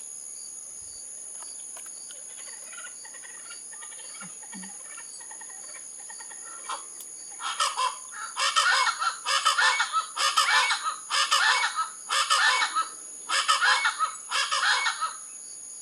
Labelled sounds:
Speckled Chachalaca (Ortalis guttata)
- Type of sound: duet, song
- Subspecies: remota
- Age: adult
- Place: Nova Granada, São Paulo, Brazil
- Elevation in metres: 440
- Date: 2020-11-15 17:10